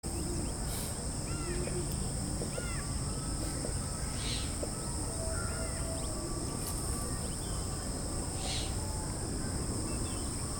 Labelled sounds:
Indian Jungle Crow (Corvus culminatus)
- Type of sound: call
- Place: Bardez (near Calangute), North Goa, Goa, India
- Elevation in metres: 10
- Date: 2014-11-18 08:30